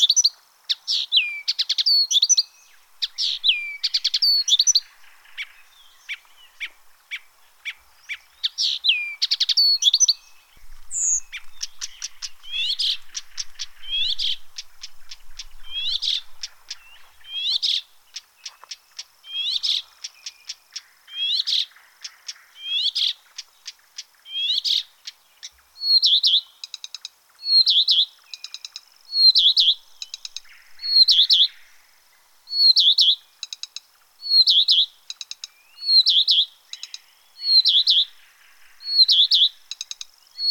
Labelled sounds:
Blyth's Reed Warbler (Acrocephalus dumetorum)